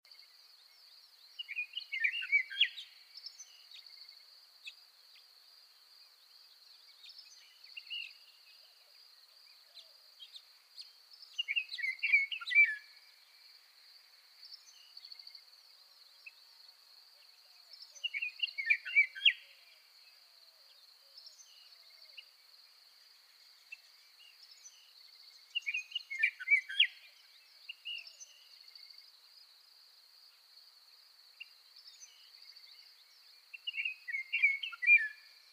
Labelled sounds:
Scott's Oriole (Icterus parisorum)
- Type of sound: song
- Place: Portal, Arizona, United States
- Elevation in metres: 1500
- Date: 2008-07-14